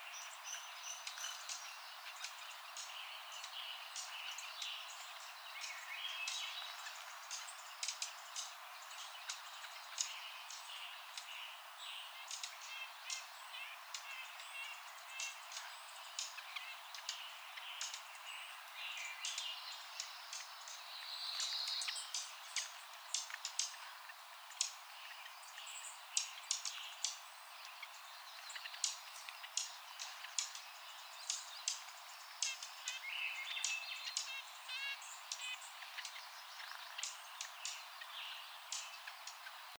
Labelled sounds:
Red-breasted Nuthatch (Sitta canadensis)
- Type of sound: call